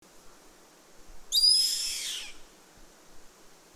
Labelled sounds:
Yellow-headed Caracara (Milvago chimachima)
- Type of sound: call
- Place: Mucuri, Bahia, Brazil
- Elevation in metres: 40
- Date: 2017-04-20 07:00
- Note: FCF2061 - Fonoteca Casa da Floresta